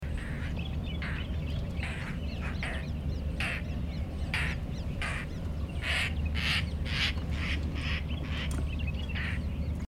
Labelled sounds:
Indian Roller (Coracias benghalensis)
- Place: Dubai, Dubai, United Arab Emirates
- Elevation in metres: 30
- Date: 2021-09-26 09:00